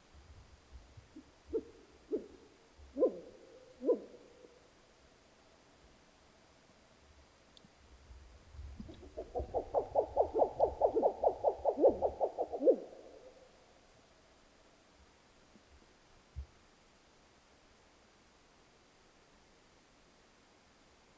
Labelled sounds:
Mottled Owl (Strix virgata)